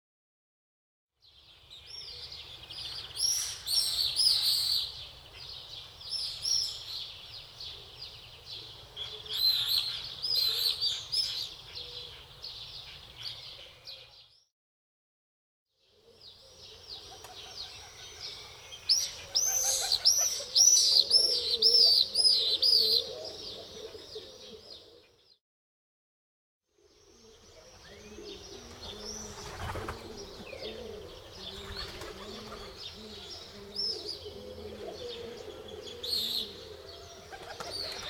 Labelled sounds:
Pallid Swift (Apus pallidus)